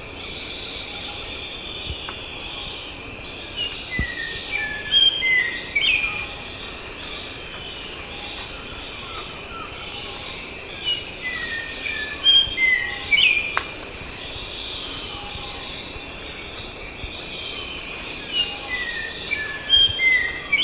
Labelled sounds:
Red-crowned Ant Tanager (Habia rubica)
- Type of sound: song